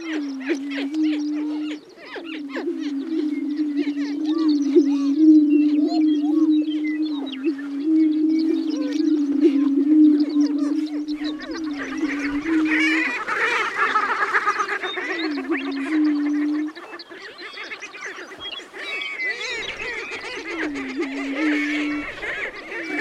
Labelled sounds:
Greater Prairie Chicken (Tympanuchus cupido)
- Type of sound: song